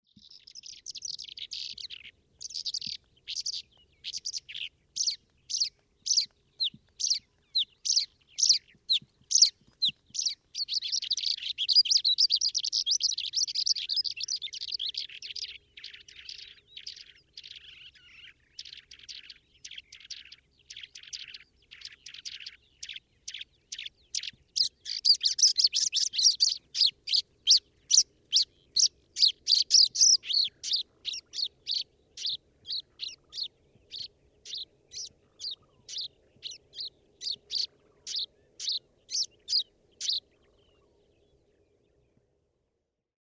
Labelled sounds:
Turkestan Short-toed Lark (Alaudala heinei)
- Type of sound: call, song
- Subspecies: heinei
- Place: Qalshengel, Taukum Desert, Kazakhstan
- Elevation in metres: 420
- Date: 2022-05-24 07:00
- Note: Subspecies assigned by range, not visually